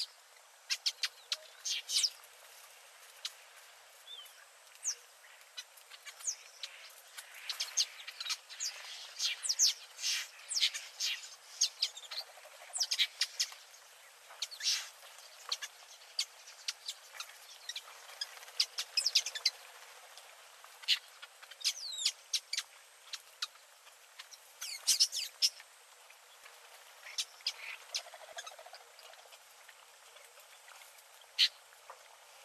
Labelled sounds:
Black-headed Weaver (Ploceus melanocephalus)